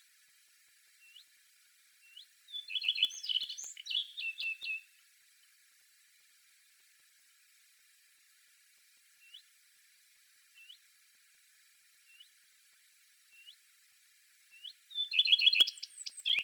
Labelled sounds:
Common Redstart (Phoenicurus phoenicurus)
- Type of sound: song